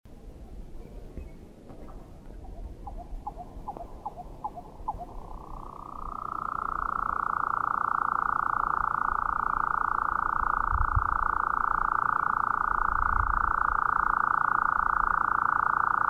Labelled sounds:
Rufous-cheeked Nightjar (Caprimulgus rufigena)
- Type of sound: song
- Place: Nylsvley Nature Reserve, South Africa
- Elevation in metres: 1100
- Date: 2013-09-24 05:00